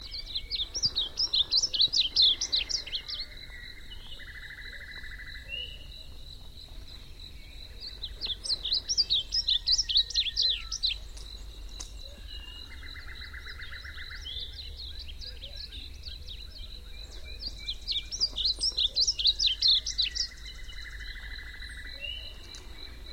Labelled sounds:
Varied Bunting (Passerina versicolor)
- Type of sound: song
- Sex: male
- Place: Maninalcingo. entre Ahuehuetltlan y Piaxtla, Puebla, Mexico
- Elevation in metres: 1500
- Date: 2016-07-16 08:00